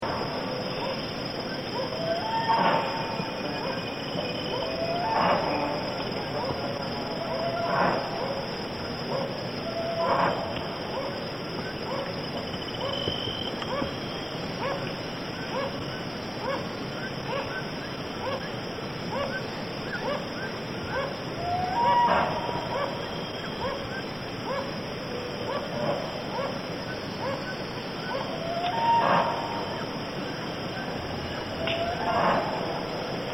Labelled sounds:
Chestnut-tipped Toucanet (Aulacorhynchus derbianus)
- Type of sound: Song
- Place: Serranía Pilón, Pilón Lajas Biosphere Reserve, Beni, Bolivia
- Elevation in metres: 350
- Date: 1997-06-11 18:05
- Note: At 1010 m